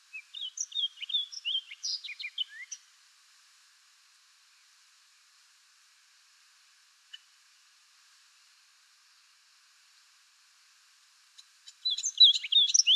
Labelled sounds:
Orchard Oriole (Icterus spurius)